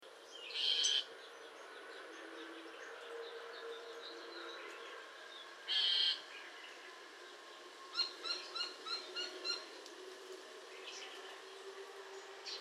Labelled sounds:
Loggerhead Shrike (Lanius ludovicianus)
- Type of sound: call
- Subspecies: excubitorides
- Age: adult
- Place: San Bernardino National Wildlife Refuge, Cochise County, Arizona, United States
- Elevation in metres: 1100
- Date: 2020-08-21 13:30
- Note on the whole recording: periodic calls from up in a cottonwood tree, 15+ m up; obnoxious Gila Woodpecker; interval shortened at 1:12, after which three rasps series, highly intermittent, with nothing in between 1:25 and 4:38